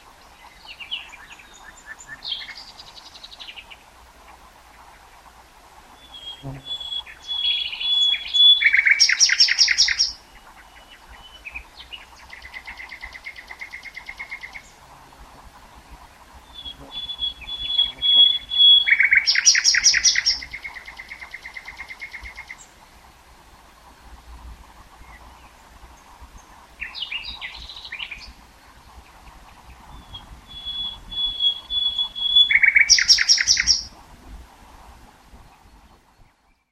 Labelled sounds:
Common Nightingale (Luscinia megarhynchos)
- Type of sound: song